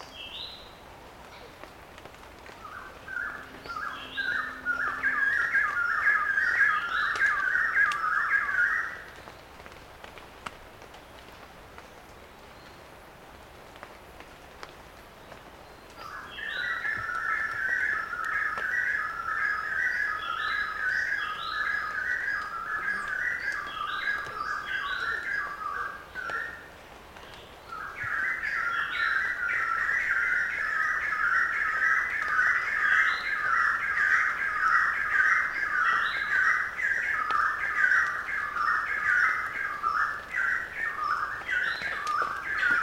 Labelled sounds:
Chestnut Wood Quail (Odontophorus hyperythrus)
- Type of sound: song